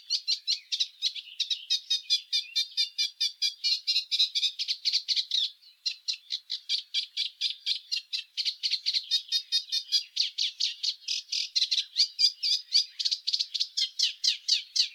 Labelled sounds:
Eurasian Reed Warbler (Acrocephalus scirpaceus)
- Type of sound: song